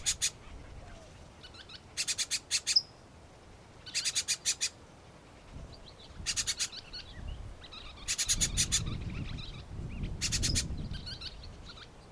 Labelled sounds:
Bullock's Oriole (Icterus bullockii)
- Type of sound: begging call